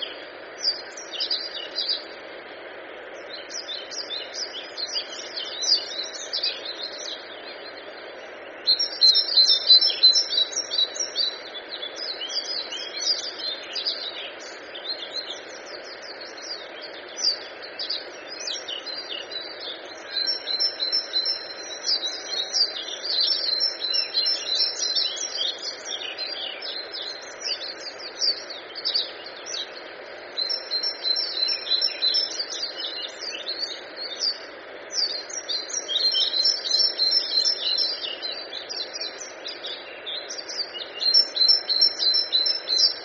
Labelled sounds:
European Pied Flycatcher (Ficedula hypoleuca)
- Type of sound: song